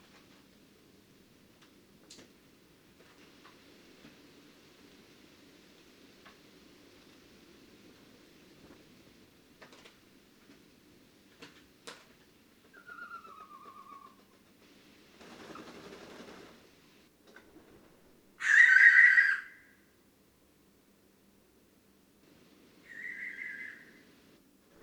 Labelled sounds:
Western Barn Owl (Tyto alba)